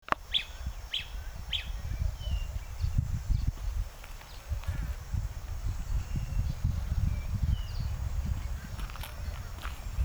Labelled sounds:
Lesser Honeyguide (Indicator minor)
- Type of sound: call
- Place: Kheis Lodge, Groblershoop, Northern Cape, South Africa
- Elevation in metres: 850
- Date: 2019-02-15 11:00